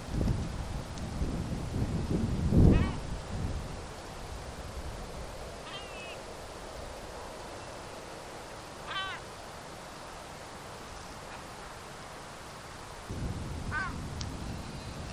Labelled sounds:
Lesser Black-backed Gull (Larus fuscus)
- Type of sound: flight call, nocturnal flight call
- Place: Arrondissement de Vannes (near Sérent), Morbihan, Brittany, France
- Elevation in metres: 60
- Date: 2024-03-13 01:30